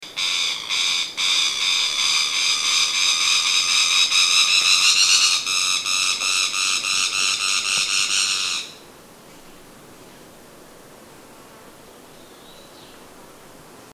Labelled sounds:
Fire-tufted Barbet (Psilopogon pyrolophus)
- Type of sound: song
- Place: Mount Kerinci, West Sumatra, Sumatra, Indonesia
- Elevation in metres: 1880
- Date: 2016-07-03 13:16